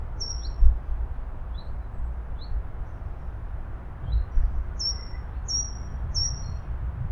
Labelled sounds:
Short-toed Treecreeper (Certhia brachydactyla)
- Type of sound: call
- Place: Biotopo Foci dell'Avisio (near Trento), Autonomous Province of Trento, Trentino-South Tyrol, Italy
- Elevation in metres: 200
- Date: 2022-09-12 09:30